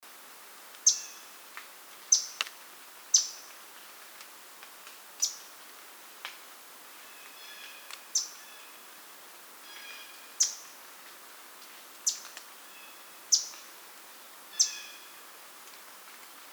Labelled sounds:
Worm-eating Warbler (Helmitheros vermivorum)
- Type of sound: alarm call, call, flight call
- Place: Roan Mountain, Carter County, Tennessee, United States
- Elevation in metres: 800
- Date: 2016-08-07 9:22